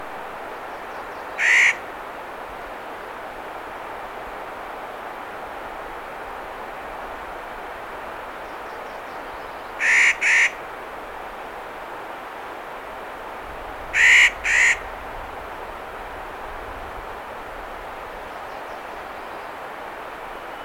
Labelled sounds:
Clark's Nutcracker (Nucifraga columbiana)
- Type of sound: call
- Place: Island Lake Trail, Elko County, Nevada, United States
- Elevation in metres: 2800
- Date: 2016-06-28 05:30